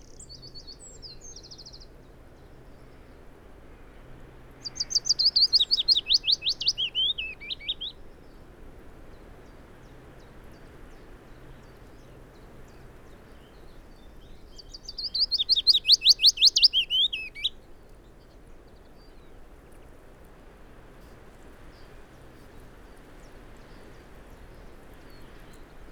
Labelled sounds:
Willow Warbler (Phylloscopus trochilus)
- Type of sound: song